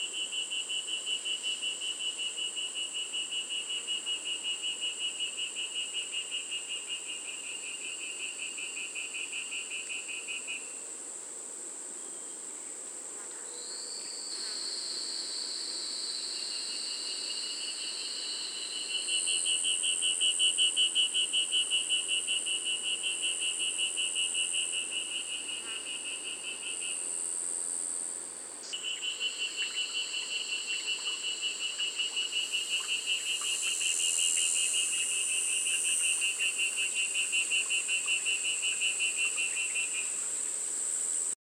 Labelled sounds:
Common Cicadabird (Edolisoma tenuirostre)
- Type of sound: song